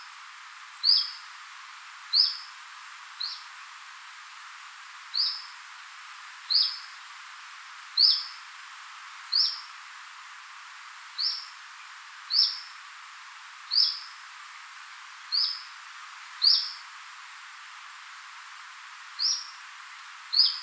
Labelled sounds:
Common Chiffchaff (Phylloscopus collybita)
- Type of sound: call